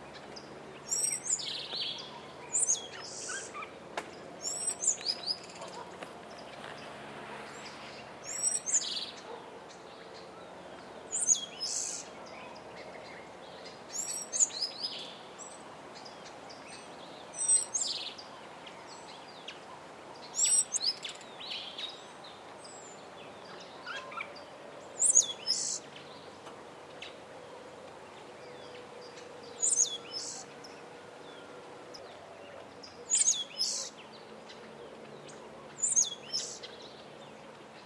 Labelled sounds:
Southern Black Flycatcher (Melaenornis pammelaina)
- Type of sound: song